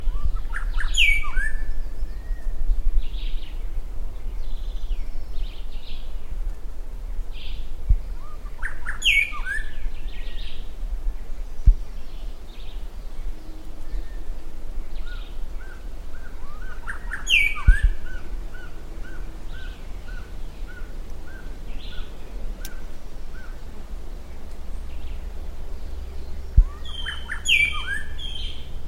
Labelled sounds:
Golden-winged Cacique (Cacicus chrysopterus)
- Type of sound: song
- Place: Estação Ecológica Mata Preta, Abelardo Luz, Santa Catarina, Brazil
- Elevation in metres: 950
- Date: 2013-12-09 08:30